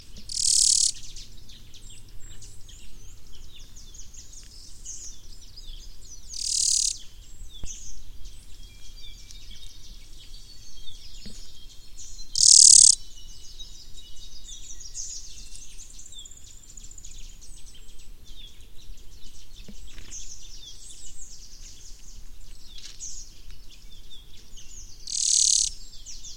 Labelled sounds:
Crescent-chested Warbler (Oreothlypis superciliosa)
- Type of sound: song
- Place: Mex DF entrance Desierto de los Leones, Mexico
- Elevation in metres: 2900
- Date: 2014-02-23 09:00